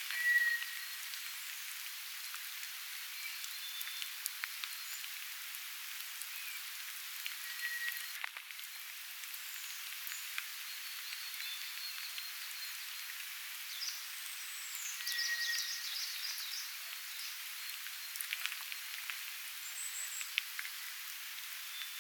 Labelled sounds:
White's Thrush (Zoothera aurea)
- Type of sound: song